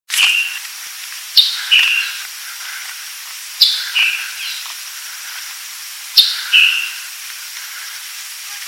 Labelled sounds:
Scarlet Tanager (Piranga olivacea)
- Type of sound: call
- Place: Embden Pond Rd., Embden, Somerset County, Maine, United States
- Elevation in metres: 150
- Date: 2012-08-09 14:30